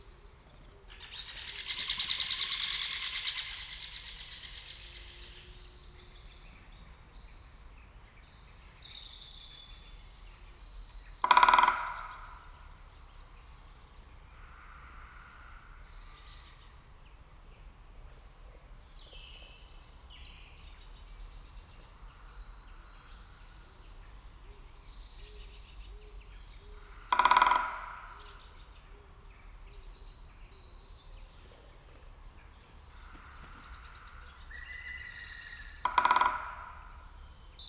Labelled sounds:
Great Spotted Woodpecker (Dendrocopos major)
- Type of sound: call, drumming
- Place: Arrondissement de Morlaix (near Saint-Vougay), Finistere, Brittany, France
- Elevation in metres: 100
- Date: 2023-02-19 09:00